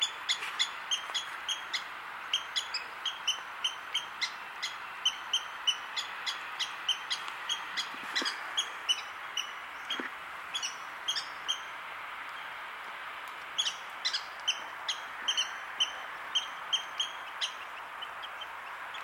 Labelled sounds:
Water Rail (Rallus aquaticus)
- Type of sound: call
- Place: Konstanz (near Moos), Freiburg, Baden-Württemberg, Germany
- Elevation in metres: 400
- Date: 2016-11-06 08:37
- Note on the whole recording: The bird was visible during the complete recording. While calling it was busy feeding while swimming on the edge of a large reed area bordering open water. In the background at least one other bird can be heard making similar calls. There are many water rails in these reeds, often several can be seen simultaneously. high pass filtered below 1kHz